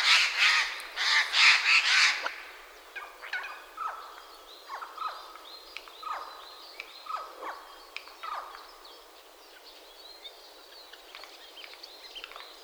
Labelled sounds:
Eurasian Jay (Garrulus glandarius)
- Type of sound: call